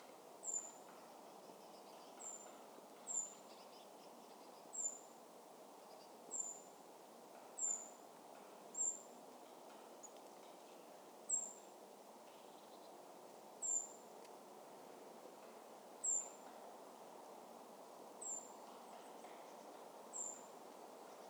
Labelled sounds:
Eurasian Treecreeper (Certhia familiaris)
- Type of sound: call
- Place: Bäcksjön, Umeå, Västerbottens län, Sweden
- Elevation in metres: 70
- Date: 2018-10-22 08:00